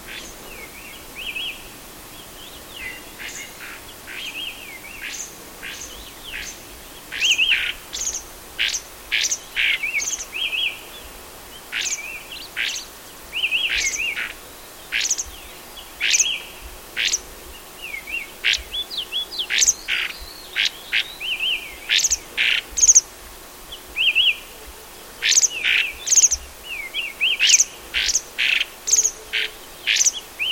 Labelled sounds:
Elliot's Laughingthrush (Trochalopteron elliotii)
- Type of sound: call, song
- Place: Erlangshan, Sichuan, China
- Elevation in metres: 2600
- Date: 2015-06-08 10:00